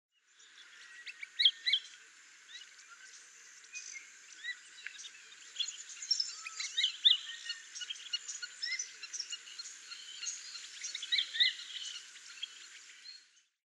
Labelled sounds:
African Pygmy Goose (Nettapus auritus)
- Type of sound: call
- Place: Lake Awassa, Ethiopia
- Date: 2015-12-17 8:00